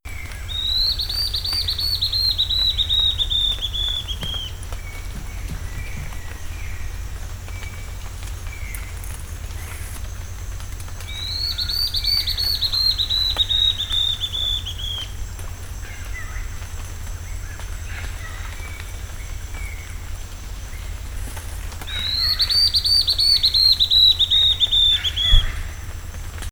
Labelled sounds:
Spotted Antbird (Hylophylax naevioides)
- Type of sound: song
- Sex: male
- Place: Pipeline Road, Soberania National Park, Panama
- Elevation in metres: 70
- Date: 2017-10-03 05:51
- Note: The male Spotted Antbird sang about 4 m from me. Recording was normalize to -3 dB